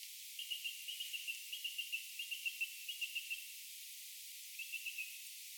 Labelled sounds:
Moustached Tinkerbird (Pogoniulus leucomystax)
- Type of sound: call
- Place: Dibililo camp, Mafwemiro forest, Mpwapwa, Dodoma Region, Tanzania
- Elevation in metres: 1972
- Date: 2019-06-03 17:52